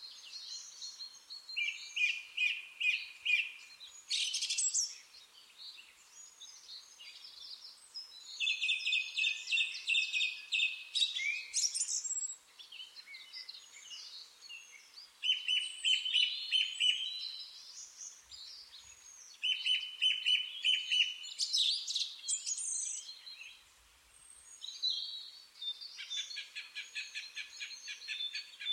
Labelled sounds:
Song Thrush (Turdus philomelos)
- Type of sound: song